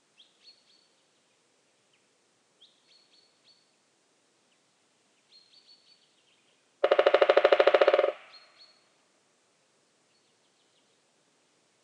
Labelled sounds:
Eurasian Three-toed Woodpecker (Picoides tridactylus)
- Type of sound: drumming